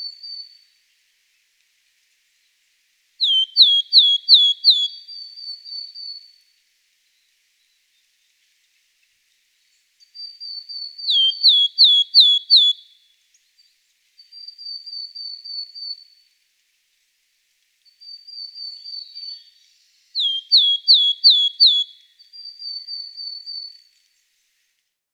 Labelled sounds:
Willow Tit (Poecile montanus)
- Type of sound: song